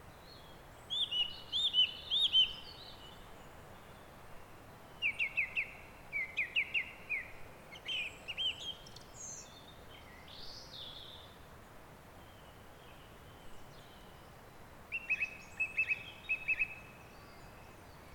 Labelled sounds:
Song Thrush (Turdus philomelos)
- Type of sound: song